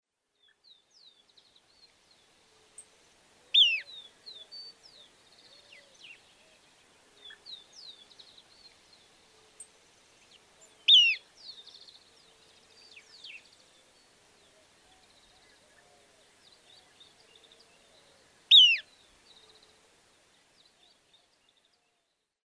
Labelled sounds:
Small-billed Elaenia (Elaenia parvirostris)
- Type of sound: Feuu call
- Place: Estancia El Potrero (alrededores Puerto Unzue), Gualeguaychú, Entre Ríos, Argentina